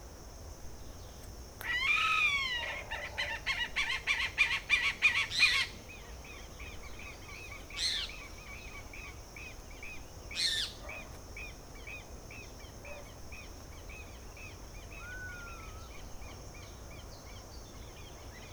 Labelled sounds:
White-tailed Hawk (Geranoaetus albicaudatus)
- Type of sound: call
- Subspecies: albicaudatus
- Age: adult
- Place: Rio João Mendes, Niterói, Rio de Janeiro, Brazil
- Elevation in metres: 0
- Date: 2020-02-28 09:45
- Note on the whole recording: Bird perched on a tree top